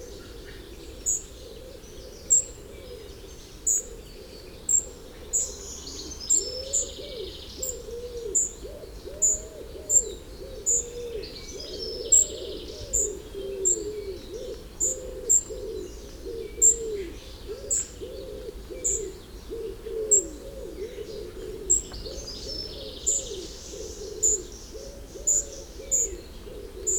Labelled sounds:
Spotted Flycatcher (Muscicapa striata)